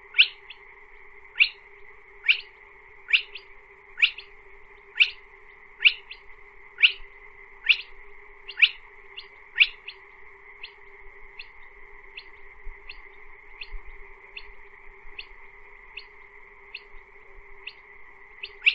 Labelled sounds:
Spotted Crake (Porzana porzana)
- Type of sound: song